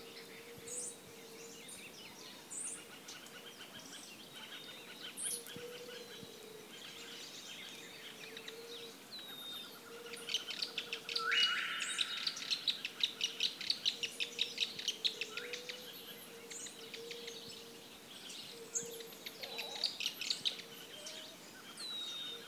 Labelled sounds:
Tawny-crowned Pygmy Tyrant (Euscarthmus meloryphus)
- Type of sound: song